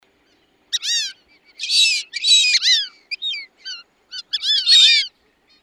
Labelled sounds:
Fulvous Whistling Duck (Dendrocygna bicolor)
- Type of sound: duet
- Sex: female, male
- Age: adult
- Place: Ekurhuleni (near Nigel), East Rand, Gauteng, South Africa
- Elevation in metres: 1600
- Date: 2012-01-03 07:00